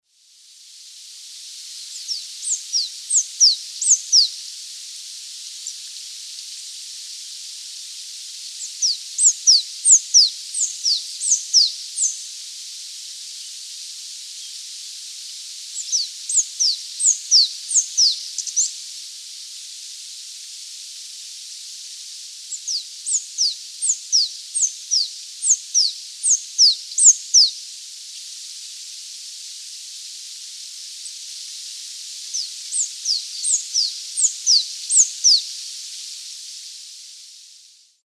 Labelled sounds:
Blue-and-yellow Tanager (Rauenia bonariensis)
- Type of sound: song
- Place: Afueras de Putre, I Region, Chile
- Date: 2003-02-16